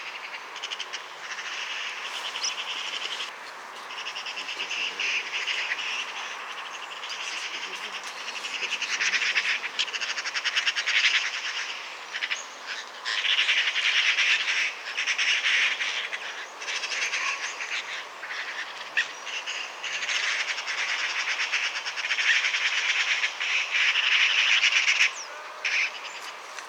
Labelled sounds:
Eurasian Magpie (Pica pica)